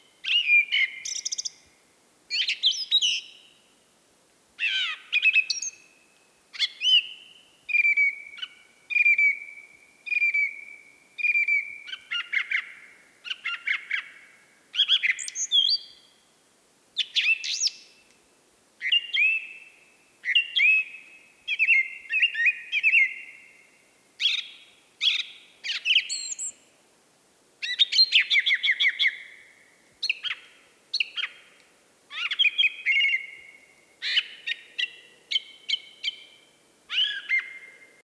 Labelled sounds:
Mistle Thrush (Turdus viscivorus)
- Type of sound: song